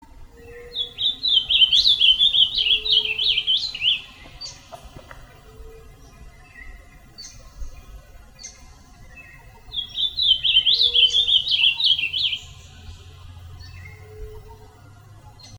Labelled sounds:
Ultramarine Grosbeak (Cyanoloxia brissonii)
- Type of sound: song
- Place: rio Alegre, Novo Alegre, Tocantins, Brazil
- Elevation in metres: 550
- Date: 2014-02-14 10:30